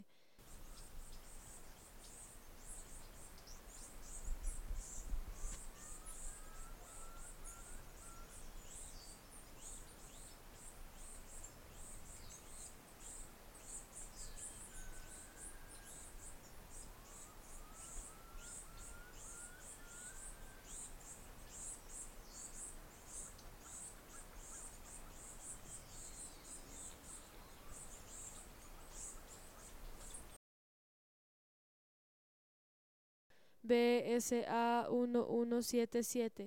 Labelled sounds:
Andean Guan (Penelope montagnii)
- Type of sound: song
- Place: SFF Iguaque, Chiquiza, Boyacá, Colombia
- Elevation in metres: 3000
- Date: 1997-05-01